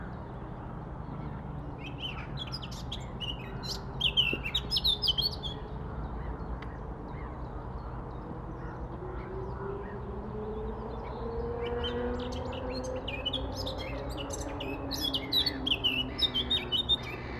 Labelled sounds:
Eurasian Blackcap (Sylvia atricapilla)
- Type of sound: song
- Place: L'vivs'ka city council (near L'viv), L'vivs'ka oblast, Ukraine
- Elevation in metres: 320
- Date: 2020-05-10 09:30